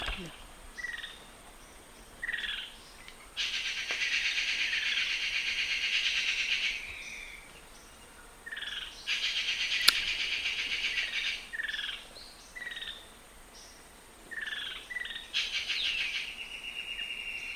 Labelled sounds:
Rusty-winged Antwren (Herpsilochmus frater)
- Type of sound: call
- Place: Baures (near El Cafetal), Itenez, Beni Department, Bolivia
- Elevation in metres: 170
- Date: 2021-05-11 10:38
- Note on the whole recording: Peter Boesman helped to identity this species